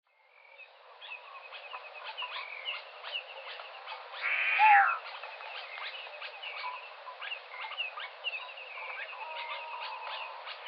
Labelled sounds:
Tropical Boubou (Laniarius major)
- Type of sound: call, song
- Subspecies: major
- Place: Gwassi Hills, Kenya
- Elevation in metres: 2080
- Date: 2015-10-29 06:30